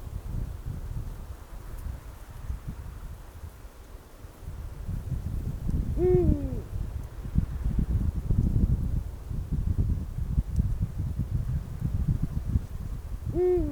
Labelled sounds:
Eurasian Eagle-Owl (Bubo bubo)
- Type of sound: song